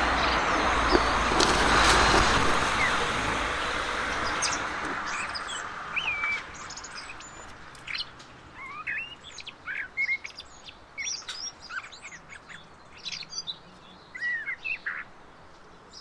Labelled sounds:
Common Blackbird (Turdus merula)
- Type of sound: subsong